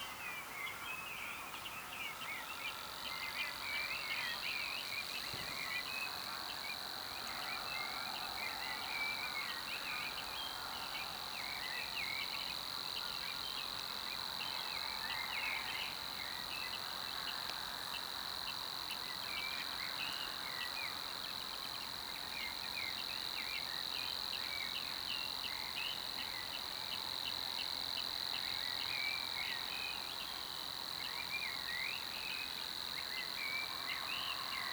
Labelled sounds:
Savi's Warbler (Locustella luscinioides)
- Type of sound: song